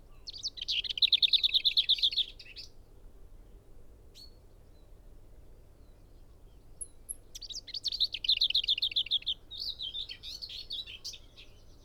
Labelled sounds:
Lesser Whitethroat (Curruca curruca)